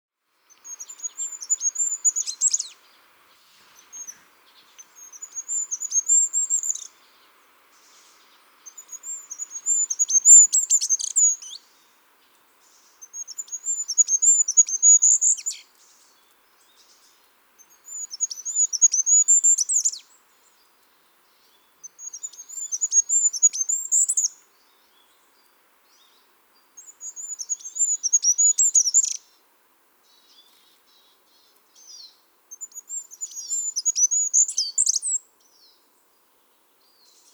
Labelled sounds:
Goldcrest (Regulus regulus)
- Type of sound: song
- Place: Brumunddal, Langodden, Furnesfjorden, Norway
- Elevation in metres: 120
- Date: 2020-03-11 13:35